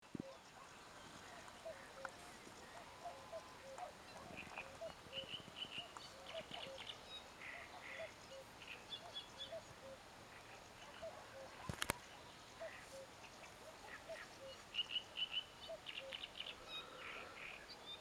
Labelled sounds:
Great Reed Warbler (Acrocephalus arundinaceus)
- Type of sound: song
- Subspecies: arundinaceus
- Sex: male
- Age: adult
- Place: Toky, Pidvolochys'kyi district, Ternopil's'ka oblast, Ukraine
- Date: 2021-06-27 21:40